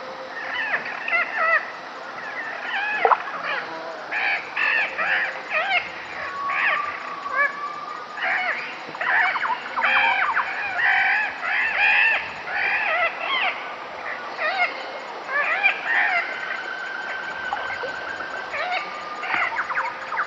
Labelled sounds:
Blue-headed Macaw (Primolius couloni)
- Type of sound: call